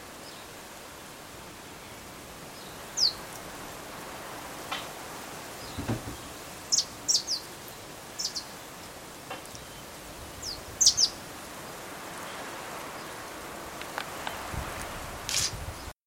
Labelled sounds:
Rock Martin (Ptyonoprogne fuligula)
- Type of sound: call